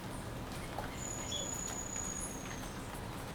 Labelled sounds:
Ochre-collared Piculet (Picumnus temminckii)
- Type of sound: song
- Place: São Sebastião, Praia da Juréia São Paulo-SP Brasil, Brazil
- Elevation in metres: 10
- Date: 2022-09-26 6:46